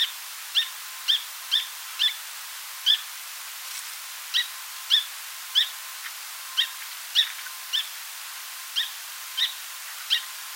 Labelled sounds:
Song Sparrow (Melospiza melodia)
- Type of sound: call